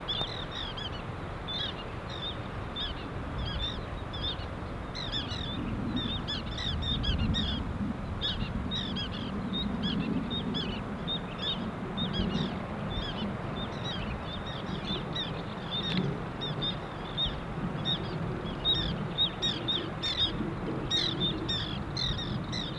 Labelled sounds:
Small Pratincole (Glareola lactea)
- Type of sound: flight call
- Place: Kracheh, Kratié Province, Cambodia
- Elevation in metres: 20
- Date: 2018-04-30 11:00